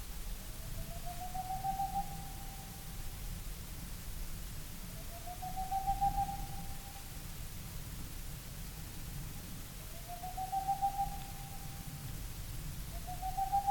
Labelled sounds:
Boreal Owl (Aegolius funereus)
- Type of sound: song